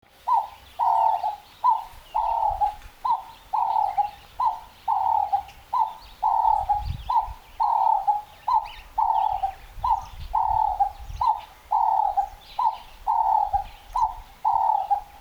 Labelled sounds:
Ring-necked Dove (Streptopelia capicola)
- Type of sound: song
- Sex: male
- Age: adult
- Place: Fleurdal, Bloemfontein, Free State, South Africa
- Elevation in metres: 1400
- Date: 2020-06-24 10:30